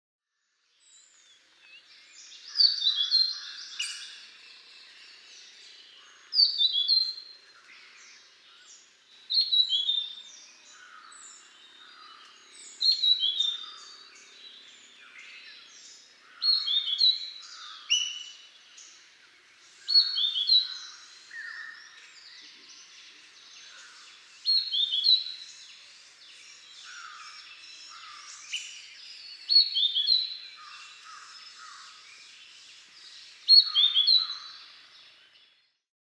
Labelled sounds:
Grey-headed Canary-flycatcher (Culicicapa ceylonensis)
- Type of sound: song
- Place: Surrey Birds Sanctuary, Sri Lanka
- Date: 2016-03-25 6:30